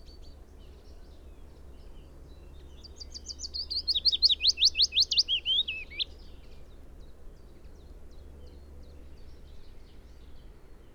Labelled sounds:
Willow Warbler (Phylloscopus trochilus)
- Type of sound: song